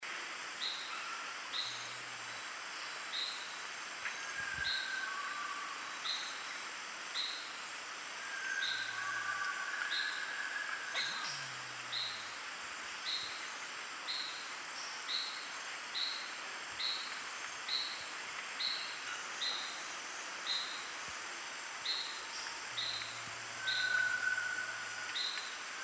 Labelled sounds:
Variegated Tinamou (Crypturellus variegatus)
- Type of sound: song
- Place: Ribeirão Ronca Água, Estação Veracel, Santa Cruz Cabrália, Bahia, Brazil
- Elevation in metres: 85
- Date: 2004-02-08 17:51
- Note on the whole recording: DCB 468-21a